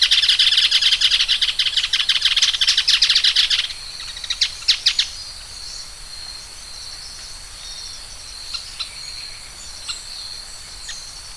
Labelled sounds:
Striated Softtail (Thripophaga macroura)
- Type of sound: duet